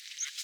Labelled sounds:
Water Pipit (Anthus spinoletta)
- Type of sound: call, flight call
- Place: Mas Chauvet / ISTRES, France
- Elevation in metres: 30
- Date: 2021-11-21 10:00